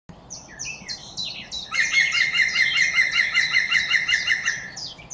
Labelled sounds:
European Green Woodpecker (Picus viridis)
- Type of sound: call
- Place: Dahme-Spreewald (near Heidesee), Brandenburg, Germany
- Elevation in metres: 40
- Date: 2015-05-18 06:40